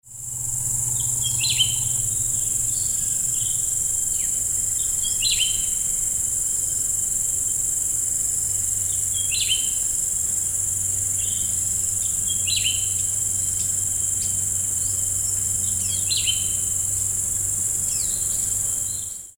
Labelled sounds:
Blue-winged Leafbird (Chloropsis moluccensis)
- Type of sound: call
- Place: Sungai Mahkam, Berau District, East Kalimantan, Indonesia
- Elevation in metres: 100
- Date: 2007-05-25 16:25
- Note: Calls of a male